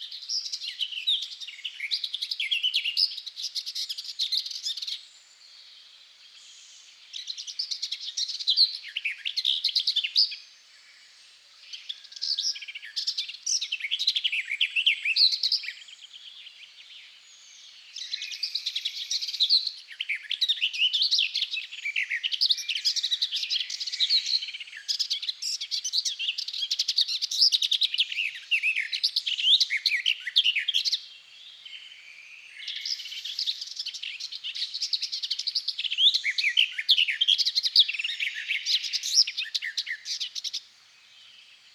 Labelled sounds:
Garden Warbler (Sylvia borin)